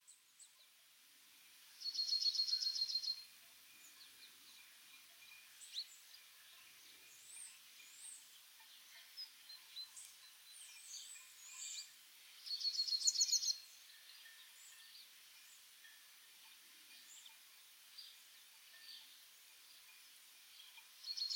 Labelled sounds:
Cirl Bunting (Emberiza cirlus)
- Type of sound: song
- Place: Les Baraques, Challex, Ain, France
- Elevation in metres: 360
- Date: 2014-10-25 09:00
- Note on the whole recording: The slower variant of this species' song, reminiscent of Greenfinch